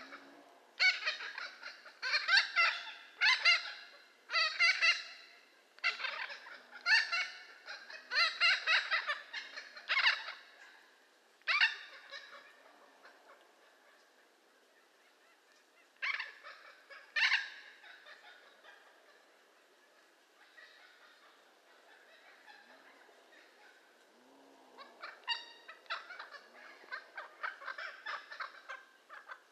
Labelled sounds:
Thick-billed Parrot (Rhynchopsitta pachyrhyncha)
- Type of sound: call